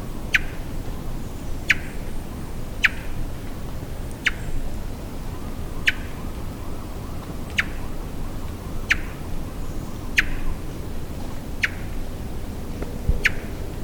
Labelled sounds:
Varied Thrush (Ixoreus naevius)
- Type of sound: call